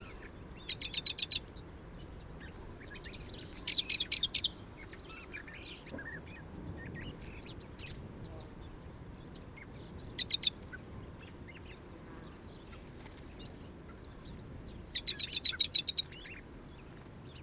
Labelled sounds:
Sardinian Warbler (Curruca melanocephala)
- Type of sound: call
- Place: Località Poderone, Magliano in Toscana, Grosseto, Italy
- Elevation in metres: 120
- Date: 2009-02-22 13:00
- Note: Two different call types